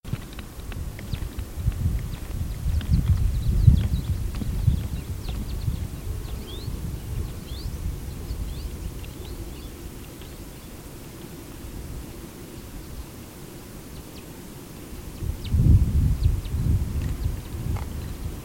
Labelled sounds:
Drakensberg Siskin (Crithagra symonsi)
- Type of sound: call
- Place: Barkly East, Drakensberg District, Eastern Cape, South Africa
- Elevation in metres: 2300
- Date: 2016-03-19 11:30
- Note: A small flock of these birds seen and heard calling from a bush in a mountainous area